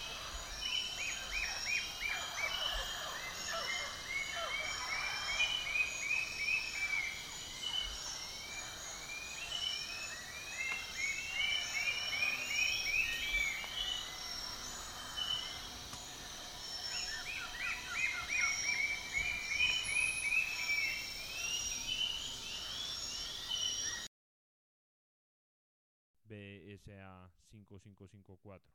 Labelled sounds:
Southern Mealy Amazon (Amazona farinosa)